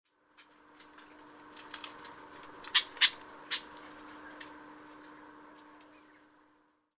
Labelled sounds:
Slaty Monarch (Mayrornis lessoni)
- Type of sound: call
- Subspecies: lessoni
- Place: Caqalai Island, Fiji
- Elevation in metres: 1
- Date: 2012-06-08 16:30
- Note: calls of a foraging bird. Recording equipment: Telinga Pro 7 stereo dat mic, sound devices 702